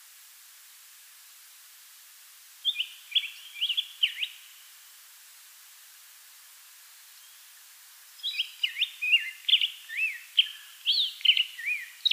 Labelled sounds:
Black-headed Grosbeak (Pheucticus melanocephalus)
- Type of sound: song